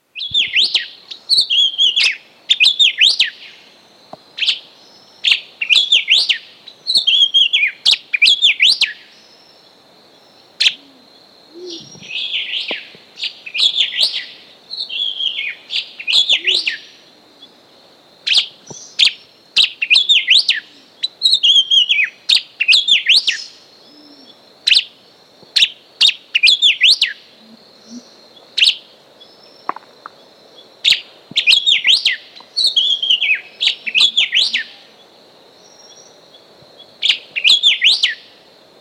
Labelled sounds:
Russet-capped Tesia (Tesia everetti)
- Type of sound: song
- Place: Kelimutu, Kabupaten Ende, Nusa Tenggara Timur, Indonesia
- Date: 1998-08-26